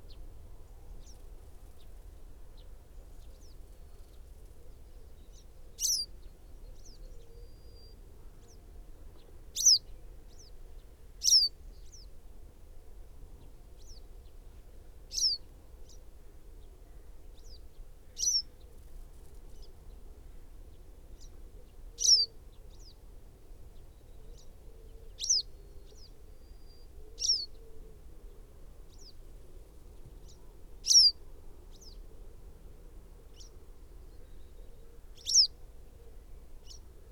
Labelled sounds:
Western Yellow Wagtail (Motacilla flava)